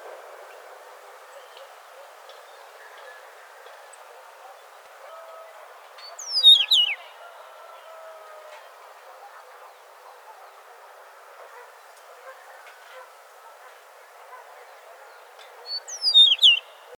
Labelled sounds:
Eastern Meadowlark (Sturnella magna)
- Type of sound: song